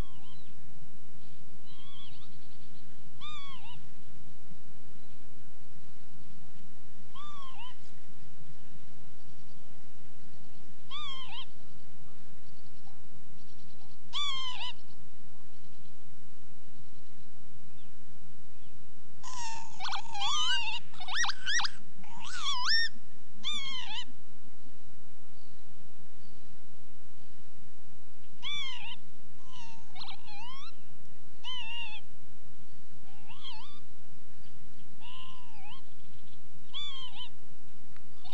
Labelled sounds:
Northern Lapwing (Vanellus vanellus)
- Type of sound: wingbeats